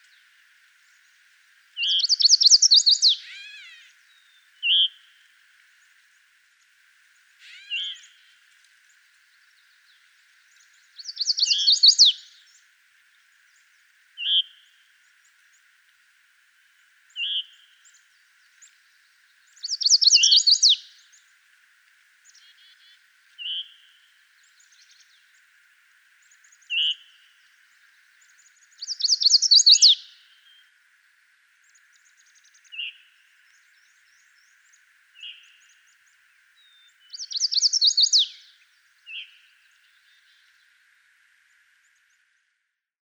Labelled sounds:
Veery (Catharus fuscescens)
- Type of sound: call